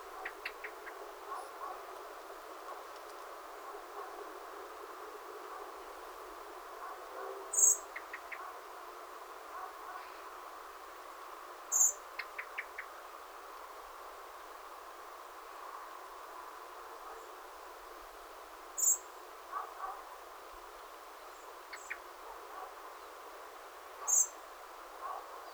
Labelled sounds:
Common Blackbird (Turdus merula)
- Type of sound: call